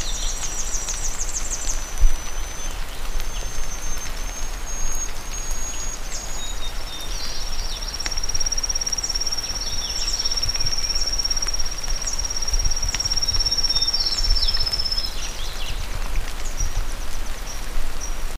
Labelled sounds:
Yellow-bellied Bush Warbler (Horornis acanthizoides)
- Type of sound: song